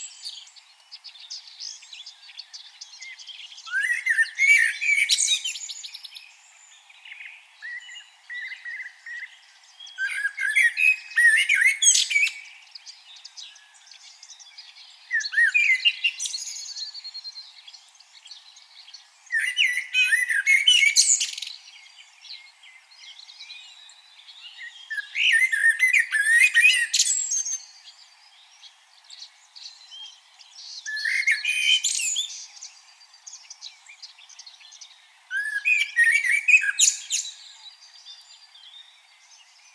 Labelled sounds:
Common Blackbird (Turdus merula)
- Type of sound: song